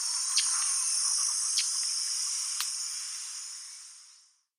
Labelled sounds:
Green Kingfisher (Chloroceryle americana)
- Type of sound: flight call
- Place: Reserva Ecológica de Guapi Açu (REGUA), RJ, Brazil
- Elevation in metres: 30
- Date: 2015-10-21 18:30